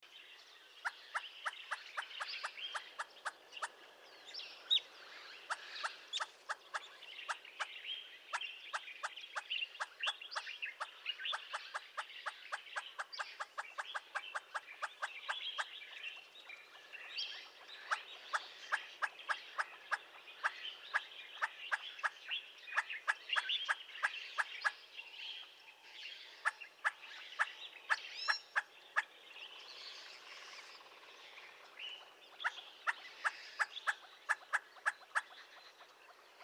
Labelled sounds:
Western Red-billed Hornbill (Tockus kempi)
- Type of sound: call
- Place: Fatick, Fatick, Senegal
- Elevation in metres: 0
- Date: 2007-01-31 06:30